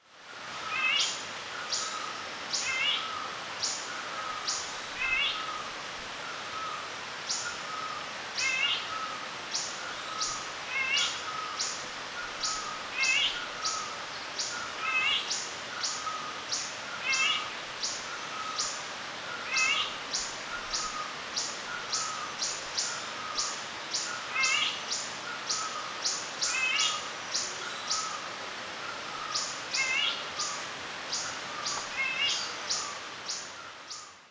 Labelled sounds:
Grey-eyed Bulbul (Iole propinqua)
- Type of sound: call
- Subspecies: propinqua
- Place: Forest between Na Pe and Na Sao, Khamkeuth, Bolikhamsai, Laos
- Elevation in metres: 1200
- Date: 2024-01-27 11:00